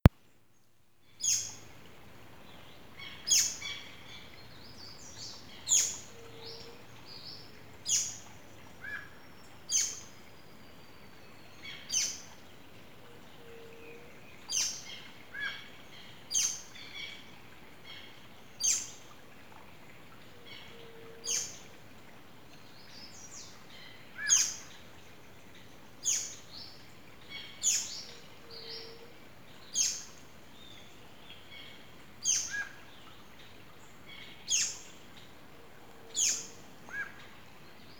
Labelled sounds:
Buff-browed Foliage-gleaner (Syndactyla rufosuperciliata)
- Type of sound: call
- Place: PP. Teyú Cuaré, Argentina
- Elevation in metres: 220
- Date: 2017-03-18 08:00